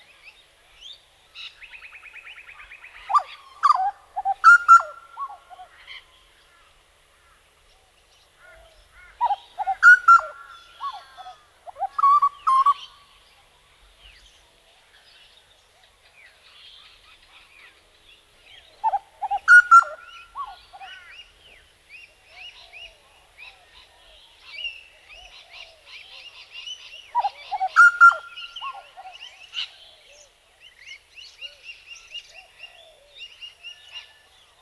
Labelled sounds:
Grey Butcherbird (Cracticus torquatus)
- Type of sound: song